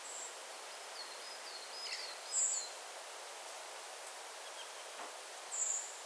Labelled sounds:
Eyebrowed Thrush (Turdus obscurus)
- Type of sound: call
- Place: Baikal Ringing Station, Tankhoy, Irkutsk, Russian Federation
- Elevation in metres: 440
- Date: 2018-05-15 08:29